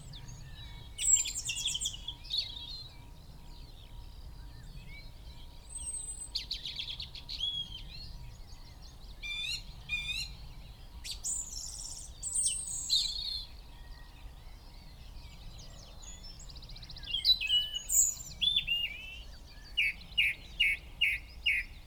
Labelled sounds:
Song Thrush (Turdus philomelos)
- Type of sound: song